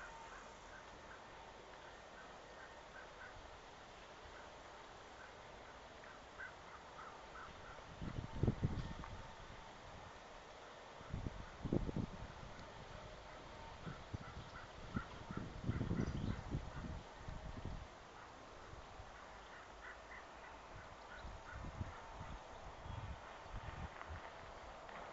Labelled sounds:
Northern Raven (Corvus corax)
- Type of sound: song